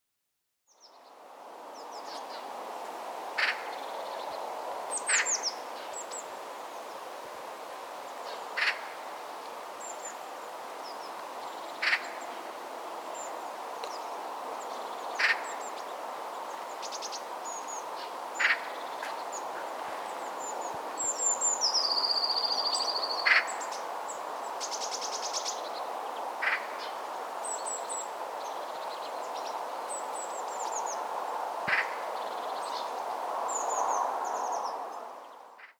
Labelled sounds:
Eurasian Magpie (Pica pica)
- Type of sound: call
- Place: Kuortti, Pertunmaa, Southern Savonia, Finland
- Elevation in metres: 130
- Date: 2016-02-06 08:30